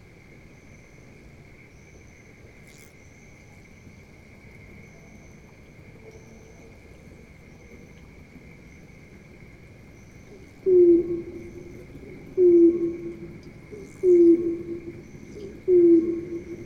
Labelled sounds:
Japanese Night Heron (Gorsachius goisagi)
- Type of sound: song